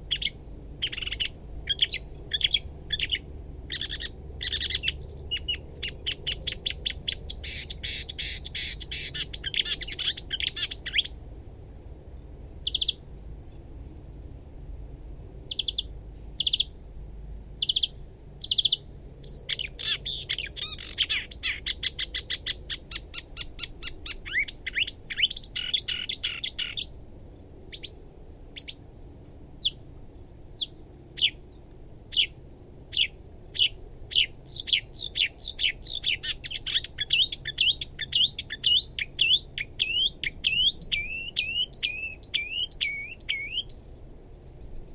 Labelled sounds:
Marsh Warbler (Acrocephalus palustris)
- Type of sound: song